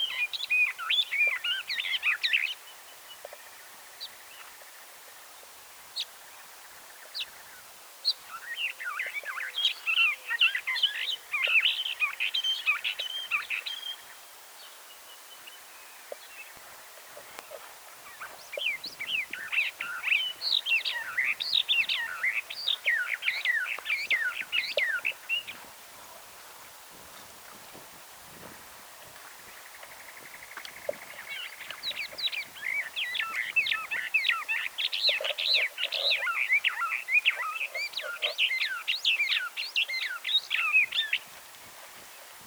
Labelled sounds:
Bendire's Thrasher (Toxostoma bendirei)
- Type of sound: song